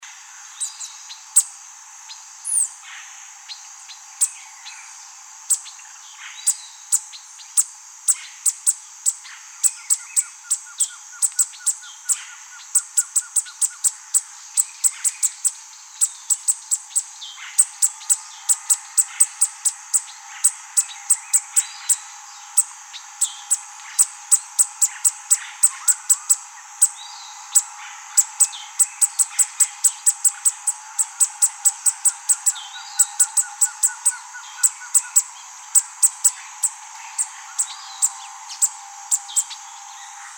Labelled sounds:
Purple Honeycreeper (Cyanerpes caeruleus)
- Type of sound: call
- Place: Tapauá, Amazonas, Brazil
- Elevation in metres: 70
- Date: 2012-08-09 08:30